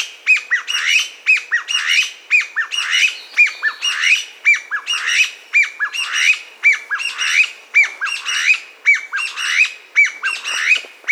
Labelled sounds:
Chinese Bamboo Partridge (Bambusicola thoracicus)